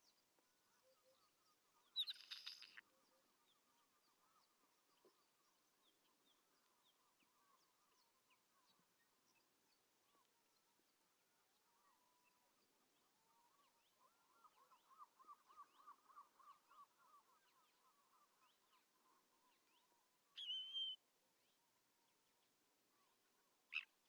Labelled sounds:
Isabelline Wheatear (Oenanthe isabellina)